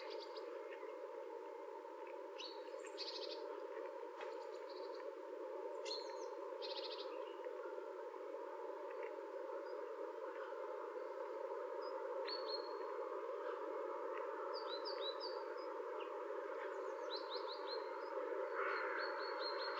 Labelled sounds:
Great Tit (Parus major)
- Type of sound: call
- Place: Bobingen / Schwettinger -in Bayern, Germany
- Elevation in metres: 516
- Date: 2020-02-07